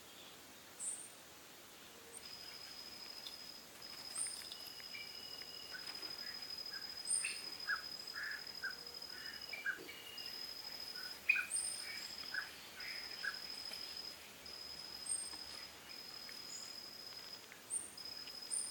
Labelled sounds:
Short-billed Honeycreeper (Cyanerpes nitidus)
- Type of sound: call
- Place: Sinop, Mato Grosso, Estrada Clotilde, Brazil
- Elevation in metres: 380
- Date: 2022-09-17 8:21
- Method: in the hand